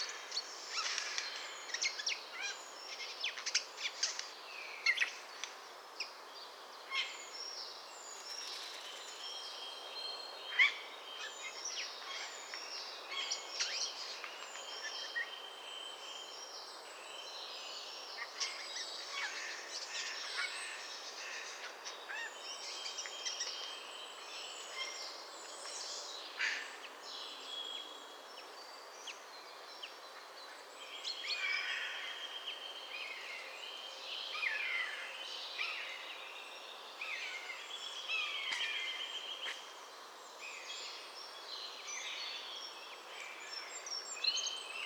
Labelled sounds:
Eurasian Jay (Garrulus glandarius)